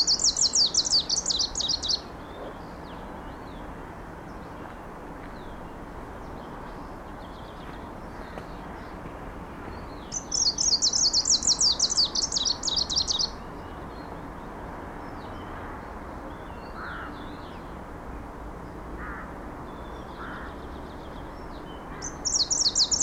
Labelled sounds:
Greenish Warbler (Phylloscopus trochiloides)
- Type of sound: song